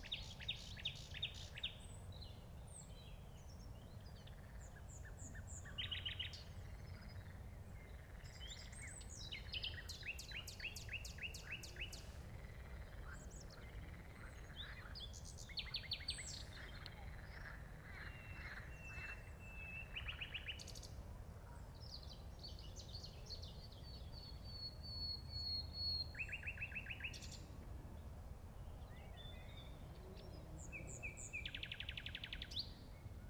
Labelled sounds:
Common Nightingale (Luscinia megarhynchos)
- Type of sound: song